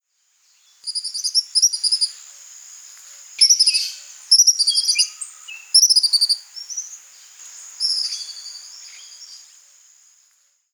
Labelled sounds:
Tropical Kingbird (Tyrannus melancholicus)
- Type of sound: song
- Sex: male
- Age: adult
- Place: Victoria, Caldas, Colombia
- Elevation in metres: 850
- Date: 2022-07-04 07:48